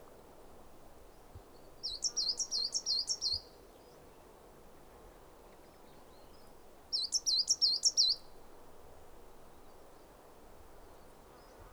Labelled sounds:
Coal Tit (Periparus ater)
- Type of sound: song